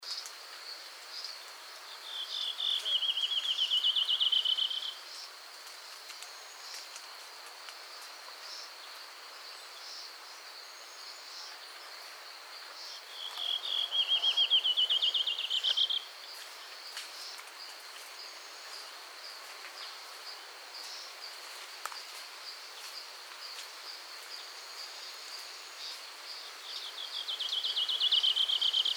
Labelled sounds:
Stripe-throated Jery (Neomixis striatigula)
- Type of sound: song
- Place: Vohiparara trail, Ranomafana NP, Fianarantsoa Prov., Madagascar
- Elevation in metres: 1200
- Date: 2007-11-20 11:00
- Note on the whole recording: Typical song type from central and southern humid forests